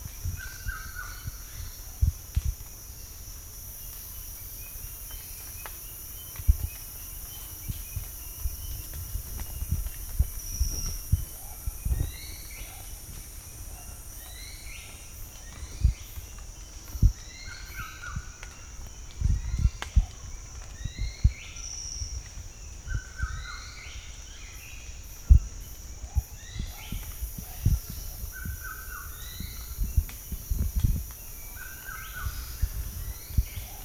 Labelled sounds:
Red-chested Cuckoo (Cuculus solitarius)
- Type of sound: call